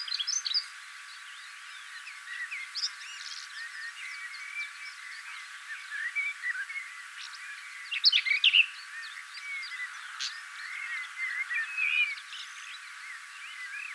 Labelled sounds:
Barred Warbler (Curruca nisoria)